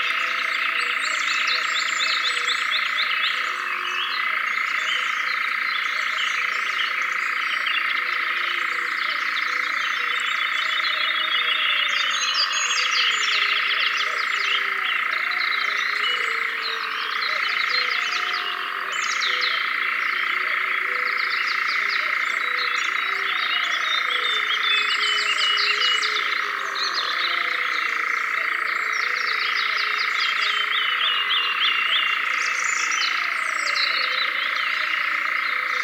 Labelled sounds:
European Nightjar (Caprimulgus europaeus)